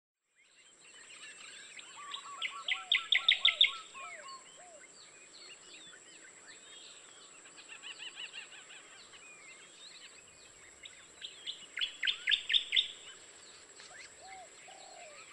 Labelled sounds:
Striated Grassbird (Megalurus palustris)
- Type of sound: song
- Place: Klias Forest Reserve, Sabah, Borneo, Malaysia
- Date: 2017-01-31 16:30